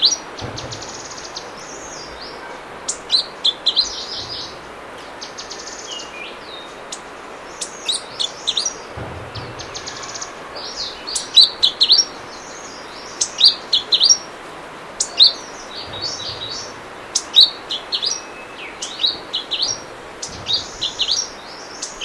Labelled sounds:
Claudia's Leaf Warbler (Phylloscopus claudiae)